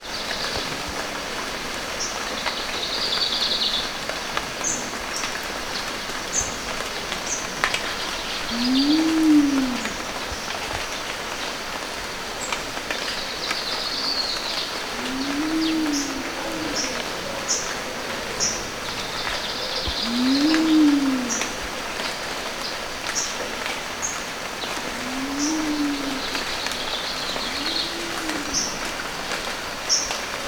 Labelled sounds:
Arctic Warbler (Phylloscopus borealis)
- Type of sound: call
- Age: adult
- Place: Junction of Lily Beach Rd and Linkwater Rd, Christmas Island, Australia
- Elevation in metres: 150
- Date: 2021-12-26 06:46
- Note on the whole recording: A recording of the song and contact call of an Arctic Warbler Phylloscopus borealis. Playback was used to try to see the bird well and this elicited the song response (previously only the contact call had been heard). This is the first confirmed Arctic Warbler detected on Christmas Island, Australia, although it has been detected before on Cocos (Keeling) Islands and Ashmore Reef. Bouts of song occur approximately 5.5 seconds apart, interspersed with bouts of contact calls approximately 1 second apart. The Christmas Imperial Pigeon call is intrusive and there is background noise of water dripping from leaves following rain. The recording has not been filtered but has been clipped from the original recording and amplified to this level